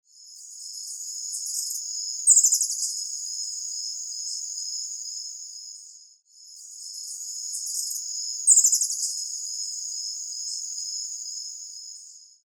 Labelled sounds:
Bronzy Hermit (Glaucis aeneus)
- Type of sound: flight call
- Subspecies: columbiana
- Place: Esmeraldas: San Miguel, Río Cayapas, Ecuador
- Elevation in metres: 70